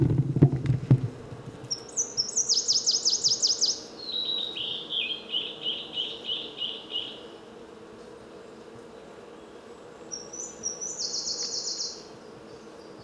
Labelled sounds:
Blue-and-white Flycatcher (Cyanoptila cyanomelana)
- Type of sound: song
- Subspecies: intermedia
- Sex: male
- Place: Baxianshan, Tianjin, Tianjin Shi, China
- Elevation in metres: 700
- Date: 2023-06-08 07:30
- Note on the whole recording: An individual with VERY similar vocalization to Zappey's Flycatcher. Photographed by Mo Xunqiang in the mean time